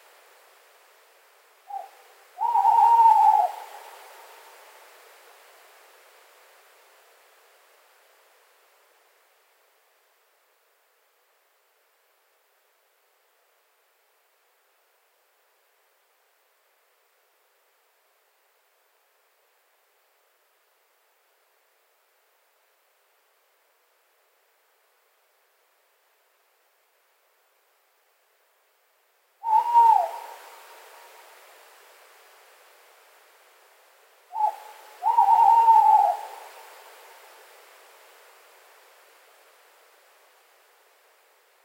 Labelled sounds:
Tawny Owl (Strix aluco)
- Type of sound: song